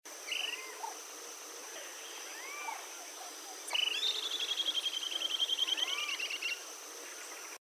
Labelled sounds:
Short-crested Flycatcher (Myiarchus ferox)
- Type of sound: call, song
- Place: barra do rio Xavante, Dueré, Tocantins, Brazil
- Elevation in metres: 190
- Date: 2011-10-06 07:00